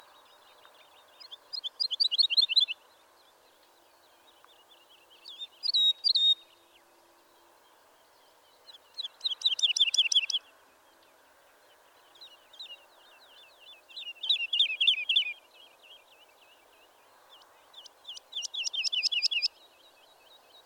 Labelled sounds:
Woodlark (Lullula arborea)
- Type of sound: song
- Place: Trévillach, Pyrénées-Orientales, Occitanie, France
- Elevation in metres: 600
- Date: 2019-04-01 09:00